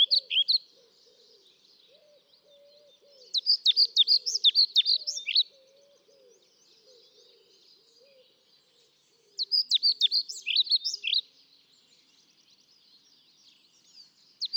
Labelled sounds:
European Pied Flycatcher (Ficedula hypoleuca)
- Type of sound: song